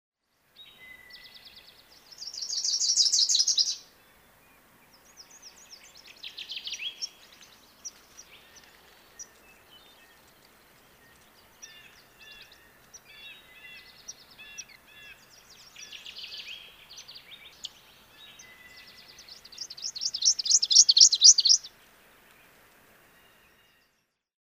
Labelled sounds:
Palm Warbler (Setophaga palmarum)
- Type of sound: call, song
- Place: Huron National Forest, near Mio, Michigan, United States
- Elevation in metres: 360
- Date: 2011-05-16 06:30